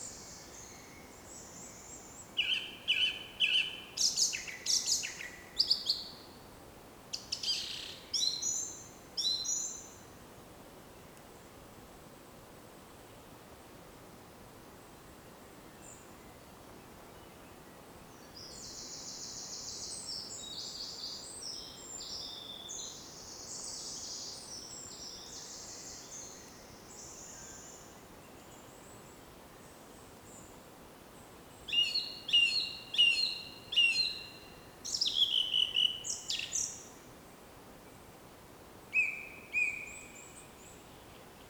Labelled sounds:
Song Thrush (Turdus philomelos)
- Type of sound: song